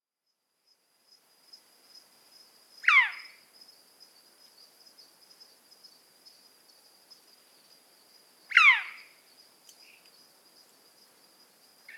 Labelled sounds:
Australian Owlet-nightjar (Aegotheles cristatus)
- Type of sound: call
- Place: Yuraygir National Park, New South Wales, Australia
- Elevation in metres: 10
- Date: 2015-10-17 21:30